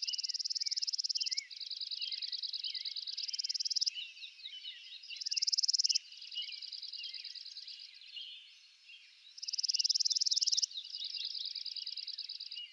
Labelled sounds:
Chipping Sparrow (Spizella passerina)
- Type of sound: song